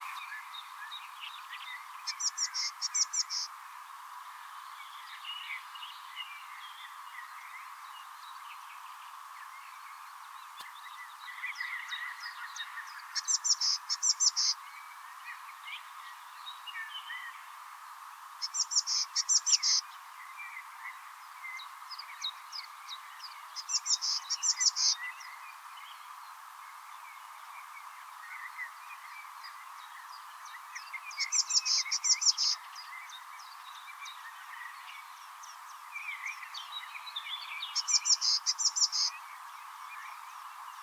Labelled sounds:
Great Tit (Parus major)
- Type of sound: song
- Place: Augsburg, Siebentischwald, near Preßmarsches Gut, Germany
- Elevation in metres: 500
- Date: 2016-04-19 06:00
- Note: "aberrant song-[subsong-likley?] " -- in mixed forest - at a treelined lane by a great open area -sound was trapped - recorder was fastened there in a apple tree